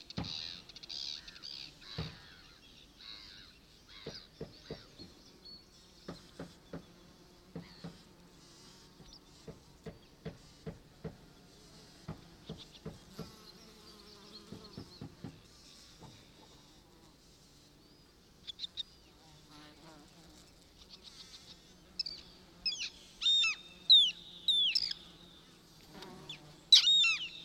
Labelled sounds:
Arctic Tern (Sterna paradisaea)